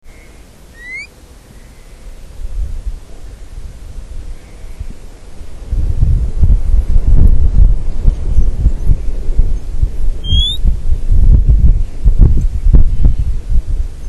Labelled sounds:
White Monjita (Xolmis irupero)
- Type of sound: song
- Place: Salto, Uruguay
- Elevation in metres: 110
- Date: 2012-09-22 10:30